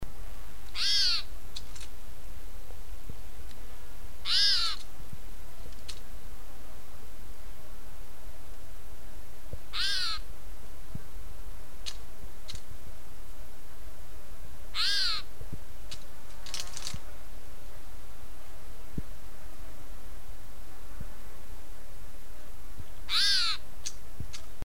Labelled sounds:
Spotted Towhee (Pipilo maculatus)
- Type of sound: call
- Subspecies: magnirostris
- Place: Sierra Los Pinos above San Antonio de la Sierra, Baja Sur, Mexico
- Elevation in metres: 1600
- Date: 2007-03-20 10:00